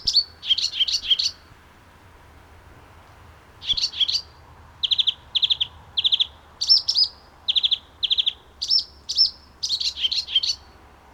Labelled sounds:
Blyth's Reed Warbler (Acrocephalus dumetorum)
- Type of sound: song